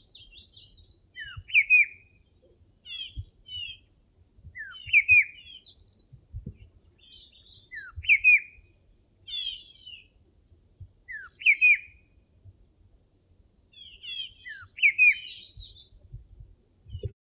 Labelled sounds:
Black-headed Shrike-babbler (Pteruthius rufiventer)
- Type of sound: song